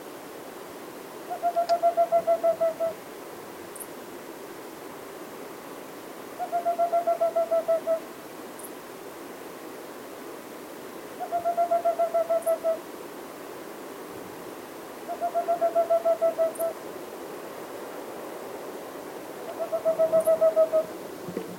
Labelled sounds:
Whiskered Screech Owl (Megascops trichopsis)
- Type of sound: call